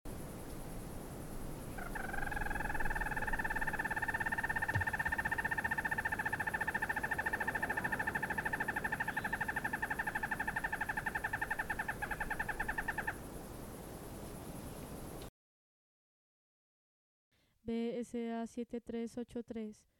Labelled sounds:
Ash-colored Tapaculo (Myornis senilis)